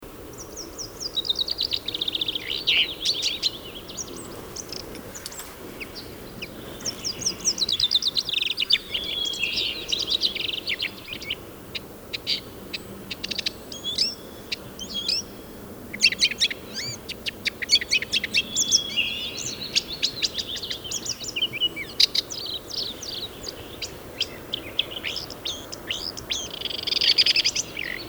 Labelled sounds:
Red-backed Shrike (Lanius collurio)
- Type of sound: imitation, song
- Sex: male
- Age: adult
- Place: Helgøya, Ringsaker, Hedmark, Norway
- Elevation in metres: 280
- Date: 2021-05-28 13:18